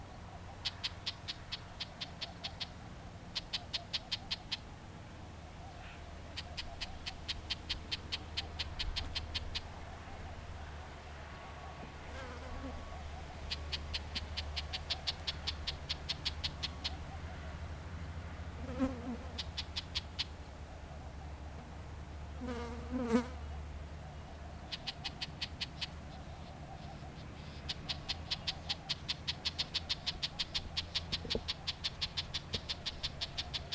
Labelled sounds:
Red-tailed Shrike (Lanius phoenicuroides)
- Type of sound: call
- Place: Hilf - water treatment plant, Oman
- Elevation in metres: 10
- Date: 2016-09-15 09:00